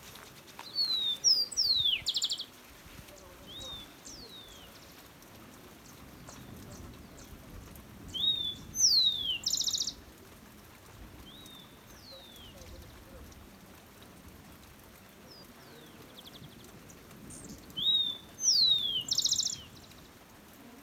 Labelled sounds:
Rufous-collared Sparrow (Zonotrichia capensis)
- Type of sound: song
- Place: Tambo Condor Restaurant, Pichincha, Ecuador
- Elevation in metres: 3500
- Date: 2019-01-12 15:00